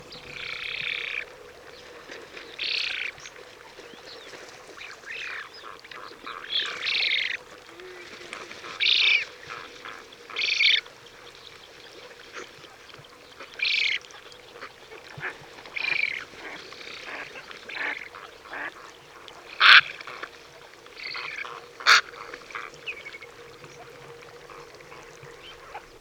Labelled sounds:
Eurasian Spoonbill (Platalea leucorodia)
- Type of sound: call
- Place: Durgun, Khovd, Mongolia
- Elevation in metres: 1200
- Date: 2022-09-03 09:00